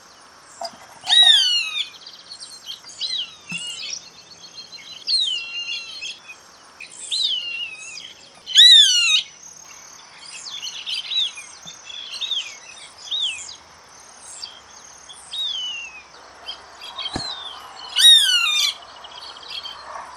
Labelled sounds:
Blackish Rail (Pardirallus nigricans)
- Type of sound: alarm call
- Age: adult
- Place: Setor Samambaia, mata seca, perto da UFG-Agronomia, Goiânia-Goiás, Brazil
- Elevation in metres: 750
- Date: 2020-02-04 7:49
- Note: Uma vocalização muito louca! Pensei que era um gavião carrapateiro mas dentro do brejo era quase impossível. Fiquei esperando até ela cantar uma outra vocalização mais habitual e pude identificar. Posteriormente ela saiu para a estrada e cantou novamente essa vocalização. Então acreditei que era ela mesmo